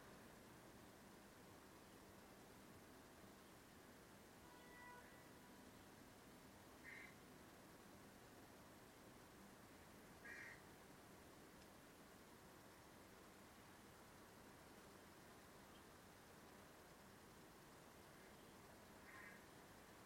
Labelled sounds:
Hooded Crow (Corvus cornix)
- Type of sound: call